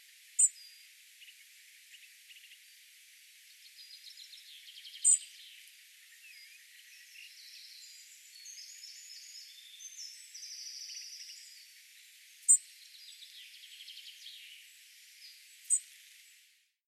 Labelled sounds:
European Robin (Erithacus rubecula)
- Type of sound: call
- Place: Évisa, Corse-du-Sud, Corsica, France
- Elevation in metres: 900
- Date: 2015-05-08 18:00